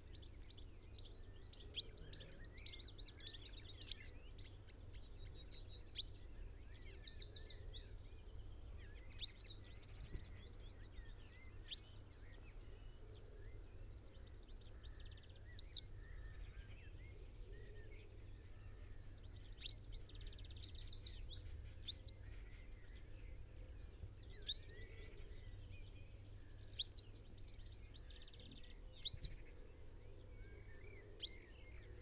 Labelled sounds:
Western Yellow Wagtail (Motacilla flava)